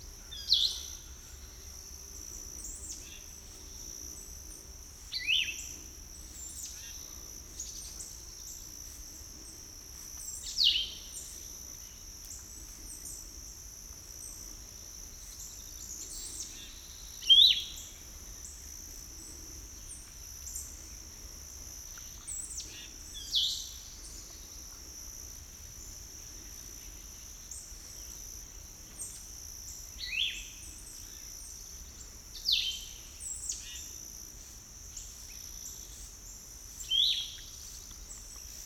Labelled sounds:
Blue-headed Vireo (Vireo solitarius)
- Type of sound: song